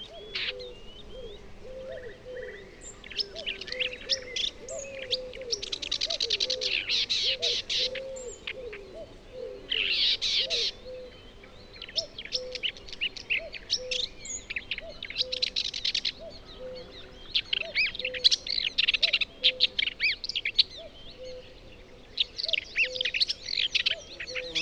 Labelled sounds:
Red-backed Shrike (Lanius collurio)
- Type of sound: song